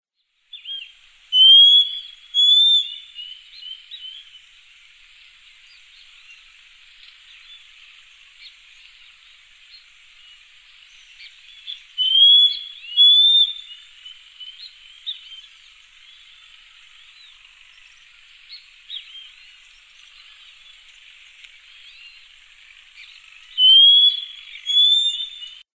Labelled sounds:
Striped Cuckoo (Tapera naevia)
- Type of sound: song, alternative song
- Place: Tacarigua dam, Falcon 0 -, Venezuela
- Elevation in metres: 40
- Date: 1996-06-22 17:00